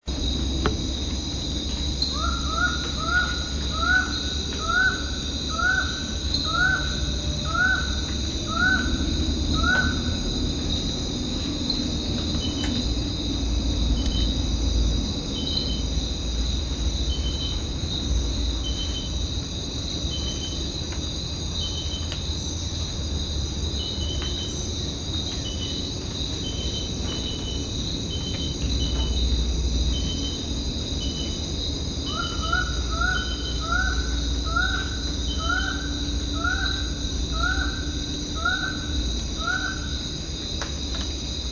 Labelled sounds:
Collared Forest Falcon (Micrastur semitorquatus)
- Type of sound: song
- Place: Teleférico, Rain Forest, Pococí, Limón Province, Costa Rica
- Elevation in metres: 420
- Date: 2017-07-29 05:00
- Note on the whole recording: Cantando al amanecer cerca de las habitaciones